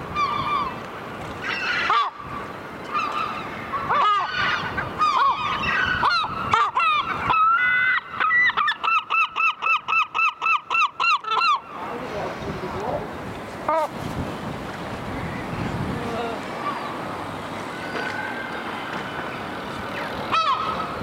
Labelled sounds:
European Herring Gull (Larus argentatus)